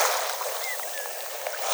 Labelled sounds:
Bonaparte's Gull (Chroicocephalus philadelphia)
- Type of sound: call
- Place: South Amboy, Middlesex County, New Jersey, United States
- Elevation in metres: 0
- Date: 2023-01-06 09:30